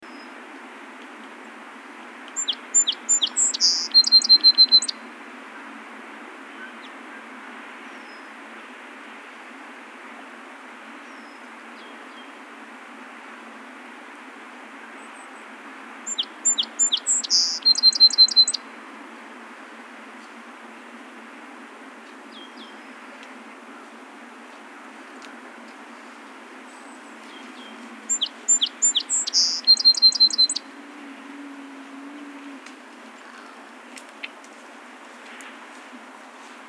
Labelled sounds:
Song Sparrow (Melospiza melodia)
- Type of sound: song
- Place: Morton Arboretum, DuPage County, Illinois, United States
- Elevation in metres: 220
- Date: 2017-04-01 10:51